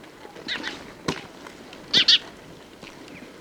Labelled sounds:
House Sparrow (Passer domesticus)
- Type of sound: flight call
- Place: Armorique Natural Regional Park (near Ouessant), Finistère, Bretagne, France
- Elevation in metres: 30
- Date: 2018-11-01 09:00